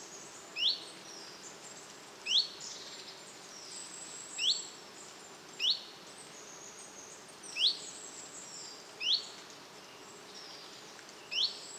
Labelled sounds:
Common Chiffchaff (Phylloscopus collybita)
- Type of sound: call